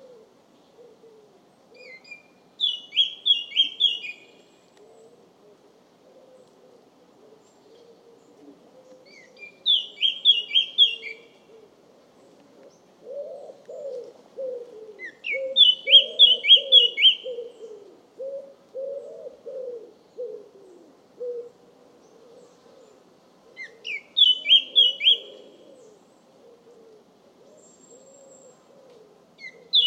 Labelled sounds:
Eurasian Blackcap (Sylvia atricapilla)
- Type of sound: song